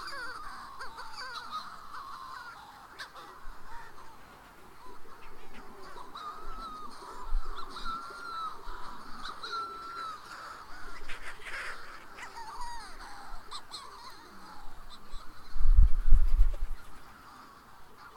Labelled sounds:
Manx Shearwater (Puffinus puffinus)